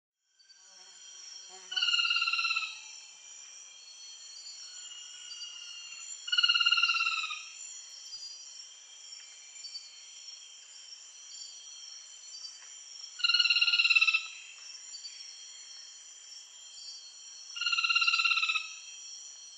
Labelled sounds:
Chestnut-crowned Foliage-gleaner (Automolus rufipileatus)
- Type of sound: song
- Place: Mozeskreek area, W Suriname, Suriname
- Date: 2014-03-12 16:00